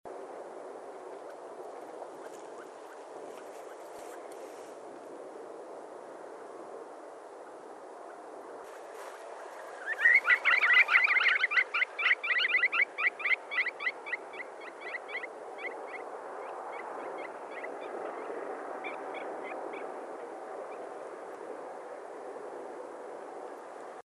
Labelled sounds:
Rufous-bellied Seedsnipe (Attagis gayi)
- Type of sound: call, flight call
- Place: Huarochirí, Junín, Peru
- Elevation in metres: 4800
- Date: 2015-07-15 10:30
- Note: First quiet calls from four individuals on the ground before they burst into flight at my approach. Peat bog habitat